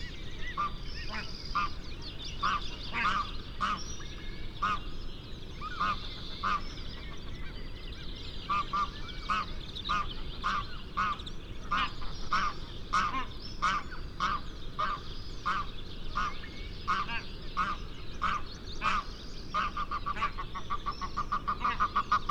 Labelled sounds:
Greylag Goose (Anser anser)
- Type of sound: call